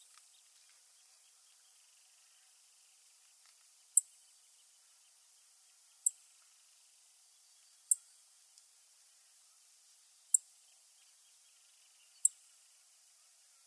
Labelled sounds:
Black-chinned Sparrow (Spizella atrogularis)
- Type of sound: call